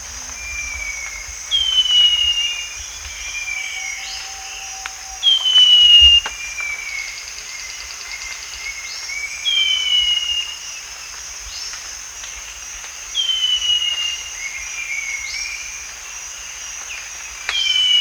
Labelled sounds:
Collared Gnatwren (Microbates collaris)
- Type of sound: song